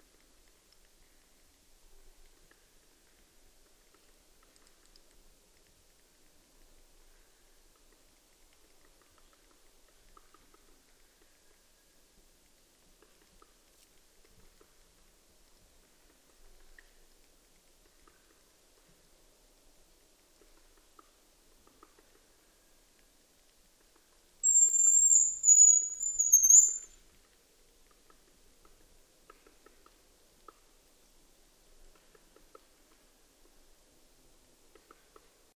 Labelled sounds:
Hazel Grouse (Tetrastes bonasia)
- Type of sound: song